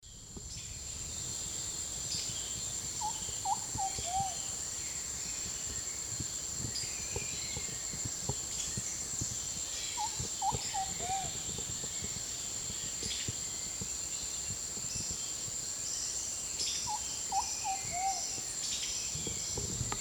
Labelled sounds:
Short-billed Pigeon (Patagioenas nigrirostris)
- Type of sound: call
- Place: Refugio Bartola, Nicaragua
- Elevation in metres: 100
- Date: 2011-03-23